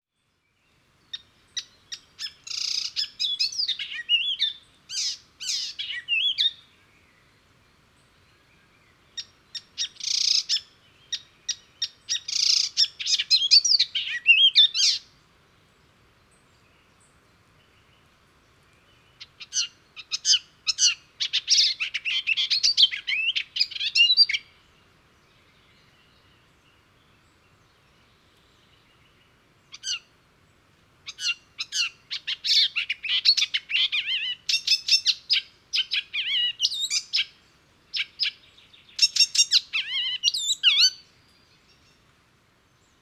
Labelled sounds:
Icterine Warbler (Hippolais icterina)
- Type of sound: song
- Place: Tulcea, Romania
- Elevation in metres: 120
- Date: 1997-06-01 10:30